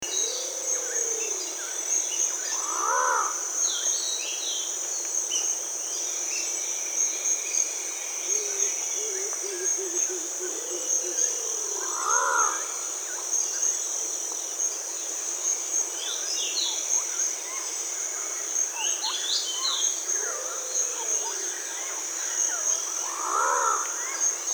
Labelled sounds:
Elegant Imperial Pigeon (Ducula concinna)
- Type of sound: song
- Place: Tanimbar Islands: Site 2 Yamdena, Maluku, Indonesia
- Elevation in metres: 60
- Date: 2012-08-19 17:20